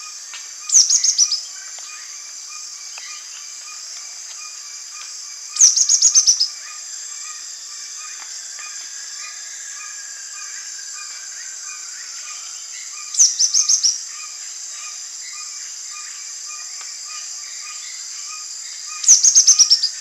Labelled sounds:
White-eyed Stipplethroat (Epinecrophylla leucophthalma)